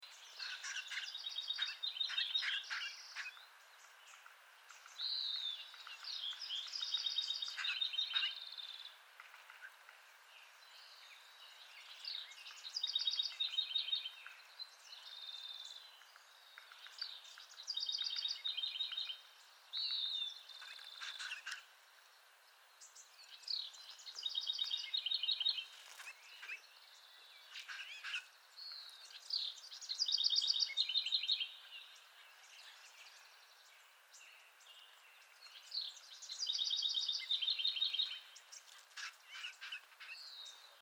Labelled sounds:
Hepatic Tanager (Piranga hepatica)
- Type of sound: call, interaction calls
- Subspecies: hepatica
- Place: Rucker Canyon, Chiricahua Mountains, United States
- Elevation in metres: 1800
- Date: 2020-05-05 06:30